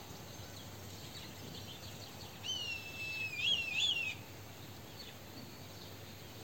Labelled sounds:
Red Kite (Milvus milvus)
- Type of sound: song
- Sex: male
- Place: Cuenca Alta del Manzanares (near Soto del Real), Madrid, Comunidad de Madrid, Spain
- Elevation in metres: 950
- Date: 2020-05-10 12:17